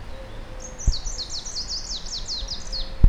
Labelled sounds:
Greenish Warbler (Phylloscopus trochiloides)
- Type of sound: song
- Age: adult
- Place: Leszno, Leszno, Wielkopolskie, Poland
- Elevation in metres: 100
- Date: 2017-06-01 13:40
- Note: City (60 000 inhabitants). Edge of small park and green belt around old districts. Bird singing from a tree. Bird stay almost at the same place for one month. The same bird as on XC818944. No edit